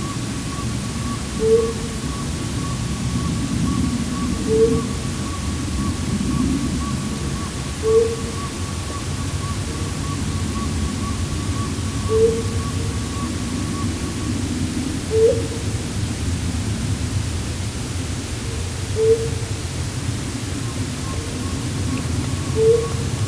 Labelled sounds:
Flammulated Owl (Psiloscops flammeolus)
- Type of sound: song